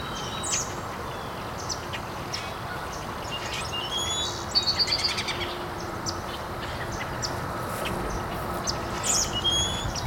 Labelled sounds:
American Robin (Turdus migratorius)
- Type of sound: call
- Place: Ernest Oros Nature Preserve, Avenel, New Jersey, United States
- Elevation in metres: 0
- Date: 2019-10-12 08:00
- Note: Seet